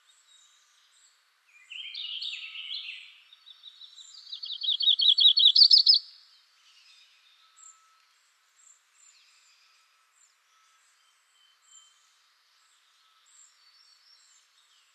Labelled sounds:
Audubon's Warbler (Setophaga auduboni)